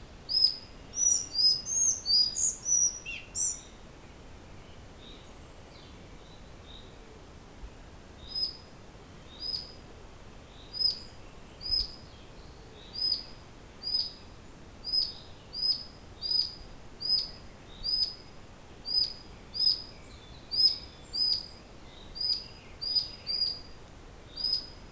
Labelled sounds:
Collared Flycatcher (Ficedula albicollis)
- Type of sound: song